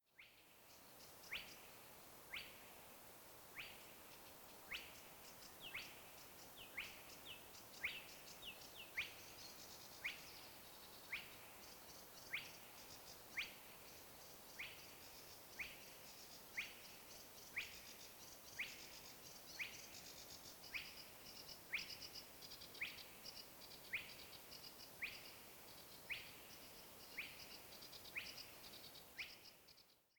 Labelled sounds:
Spotted Crake (Porzana porzana)
- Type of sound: song
- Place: Gmina Dubeninki (near Czarnowo Średnie), gołdapski, Warmińsko-Mazurskie, Poland
- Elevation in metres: 190
- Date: 2020-05-16 23:30
- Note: Small marshland withing mixed temperate forest. Autonomous recorder (AudioMoth)